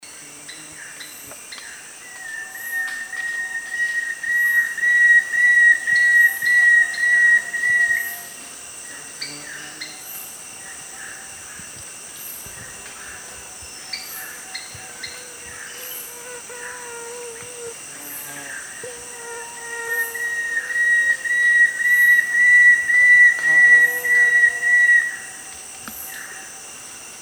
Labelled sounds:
Black-throated Antshrike (Frederickena viridis)
- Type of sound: song
- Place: Trilha do Buritizal - Serra do Viruá - Parque Nacional do Viruá, Brazil
- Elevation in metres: 90
- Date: 2012-12-10 17:13